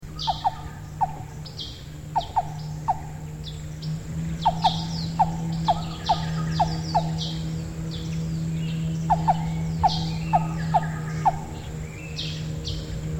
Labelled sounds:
Red-throated Barbet (Psilopogon mystacophanos)
- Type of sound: call, song
- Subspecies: mystacophanos
- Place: Borneo Rainforest Lodge, Danum Valley, Sabah, Borneo, Malaysia
- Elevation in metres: 150
- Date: 1996-12-24 09:30